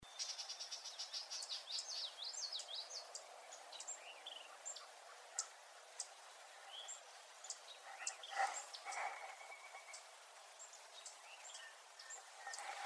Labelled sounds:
Yellow-breasted Chat (Icteria virens)
- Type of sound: song
- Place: Raven Run, Fayette County, Kentucky, United States
- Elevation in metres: 280
- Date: 2015-05-22 10:30